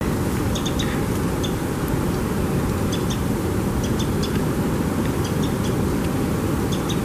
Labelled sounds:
Winter Wren (Troglodytes hiemalis)
- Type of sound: alarm call
- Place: Old Mill, Oxford, Sumner County, Kansas, United States
- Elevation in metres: 360
- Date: 2019-02-04 10:00